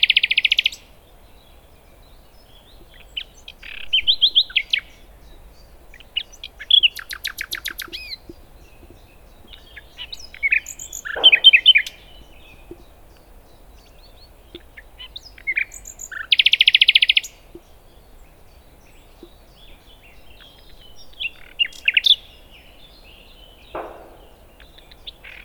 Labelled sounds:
Common Nightingale (Luscinia megarhynchos)
- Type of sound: song